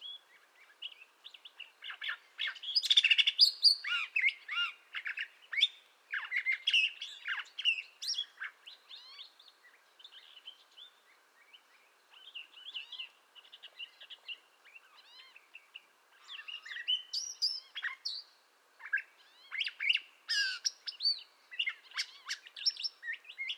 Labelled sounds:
Curve-billed Thrasher (Toxostoma curvirostre)